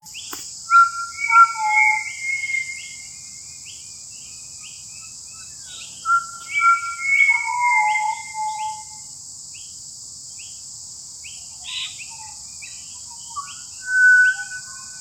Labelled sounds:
Pied Butcherbird (Cracticus nigrogularis)
- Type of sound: song
- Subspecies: nigrogularis
- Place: Aspley, Brisbane City, Queensland, Australia
- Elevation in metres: 30
- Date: 2021-02-22 08:27
- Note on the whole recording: a pair singing together; Rainbow Lorikeet calls at 0:11 seconds, and King Parrot at 0:39 seconds